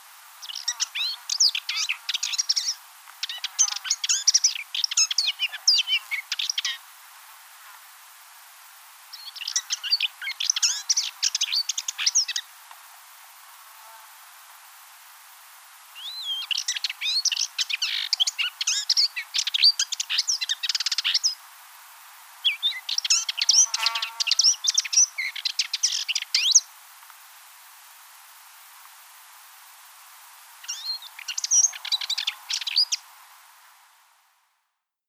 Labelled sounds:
Western Subalpine Warbler (Curruca iberiae)
- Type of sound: song